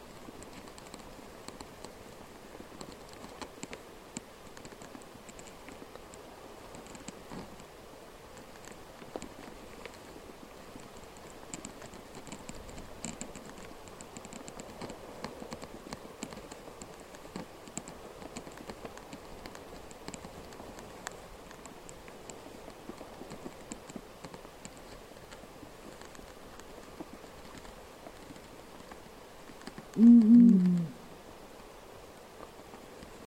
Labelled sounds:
Blakiston's Fish Owl (Bubo blakistoni)
- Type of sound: call